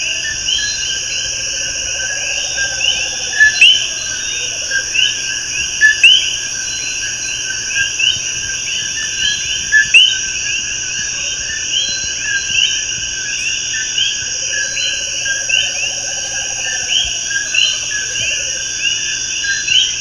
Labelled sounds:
Puerto Rican Owl (Gymnasio nudipes)
- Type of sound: call
- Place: Arecibo Observatory, Puerto Rico
- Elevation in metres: 320
- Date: 2011-11-21 21:35
- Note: Natural vocalizations. Recorded at the upstairs Visiting Scientists Quarters at the Observatory in an area partially cleared but surrounded by thick forest. Two birds are audible as are many coqui frogs and insects. Modifications to the file: cropped at the end and amplified by a factor of two. Equipment: Olympus LS-10